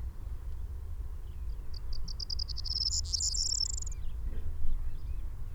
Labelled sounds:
Corn Bunting (Emberiza calandra)
- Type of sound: song
- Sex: male
- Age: adult
- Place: Ins, Canton Bern, Switzerland
- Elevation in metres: 430
- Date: 2023-04-30